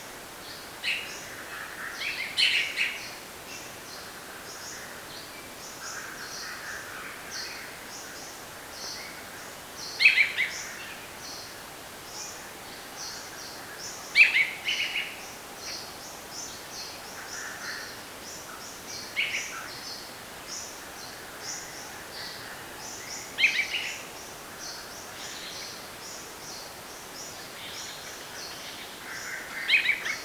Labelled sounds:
Yellow-streaked Greenbul (Phyllastrephus flavostriatus)
- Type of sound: call
- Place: Suni camp, Chita Forest, southern Udzungwa Scarp, Tanzania
- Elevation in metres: 1502
- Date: 2019-07-14 18:39